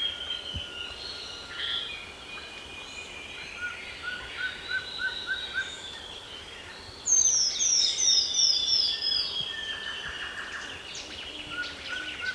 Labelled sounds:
White-eyed Stipplethroat (Epinecrophylla leucophthalma)
- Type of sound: song